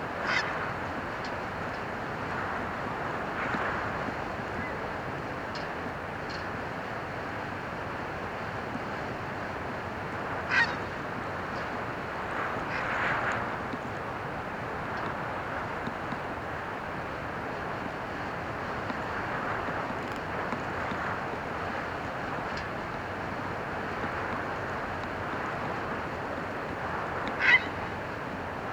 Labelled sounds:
Grey Heron (Ardea cinerea)
- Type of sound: nocturnal flight call